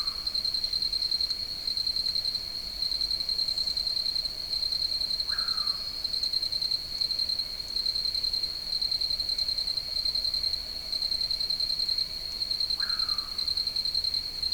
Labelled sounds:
Ocellated Poorwill (Nyctiphrynus ocellatus)
- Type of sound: song